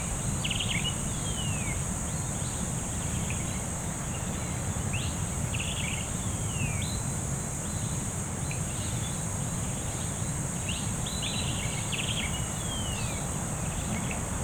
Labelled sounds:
Sombre Greenbul (Andropadus importunus)
- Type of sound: call